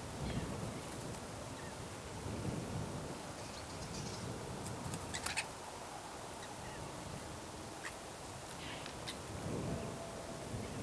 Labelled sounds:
Common Starling (Sturnus vulgaris)